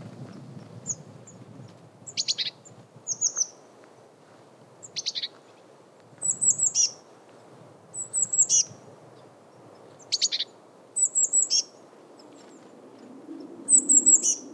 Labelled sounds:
Great Tit (Parus major)
- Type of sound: alarm call